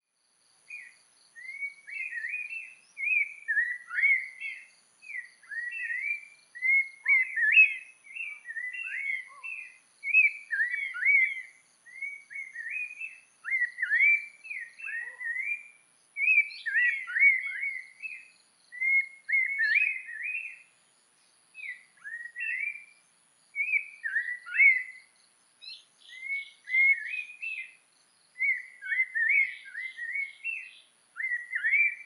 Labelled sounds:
Abbott's Babbler (Malacocincla abbotti)
- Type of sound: song
- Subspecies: altera
- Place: Nong Pen (track north), Vientiane Prefecture, Laos
- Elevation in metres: 180
- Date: 2023-11-16 08:15
- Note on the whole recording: At least 3 birds singing; same as XC842550